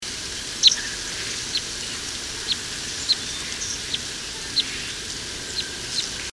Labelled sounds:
Parrot Crossbill (Loxia pytyopsittacus)
- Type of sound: flight call
- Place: Horn, Nyköping Municipality, Södermanland County, Sweden
- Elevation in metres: 10
- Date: 2022-10-23 06:31